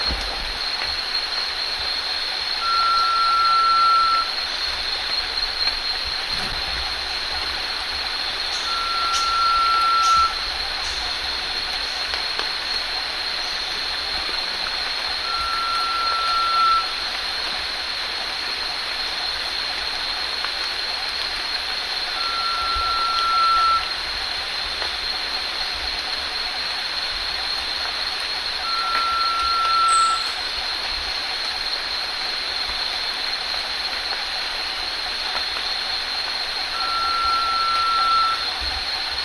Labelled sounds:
Blue-banded Pitta (Erythropitta arquata)
- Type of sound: song